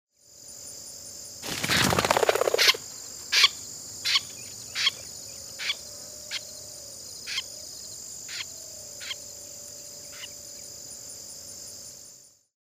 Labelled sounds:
Wilson's Snipe (Gallinago delicata)
- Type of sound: flight call
- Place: River Lakes Conservation Area near Viera, Brevard Co, Florida, United States
- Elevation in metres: 0
- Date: 2016-11-11 10:02
- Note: flew from canal